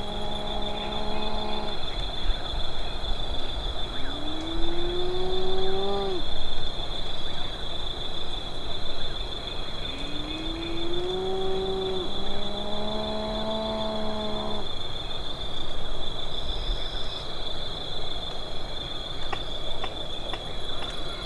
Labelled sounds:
Rufescent Tiger Heron (Tigrisoma lineatum)
- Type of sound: moan